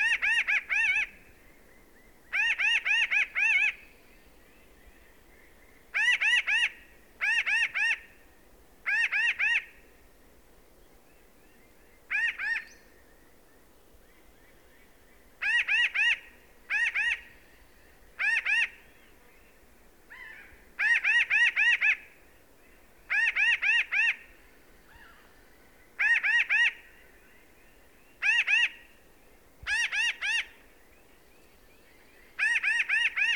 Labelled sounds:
Pinyon Jay (Gymnorhinus cyanocephalus)
- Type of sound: call